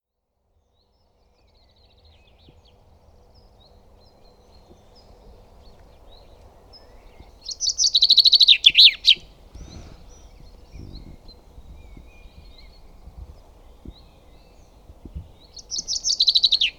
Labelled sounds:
Common Chaffinch (Fringilla coelebs)
- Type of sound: song
- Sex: male
- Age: adult
- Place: Rossano, Province of Cosenza, Calabria, Italy
- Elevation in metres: 70
- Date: 2022-04-20 19:17